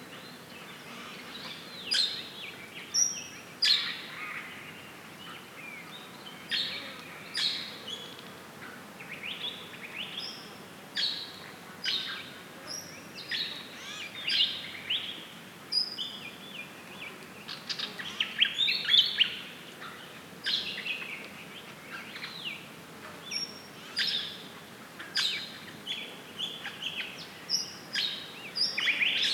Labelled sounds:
Red-rumped Parrot (Psephotus haematonotus)
- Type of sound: call